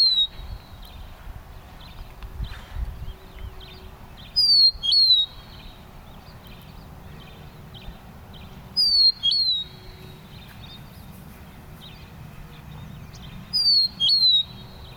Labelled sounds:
Rufous-naped Lark (Mirafra africana)
- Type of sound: song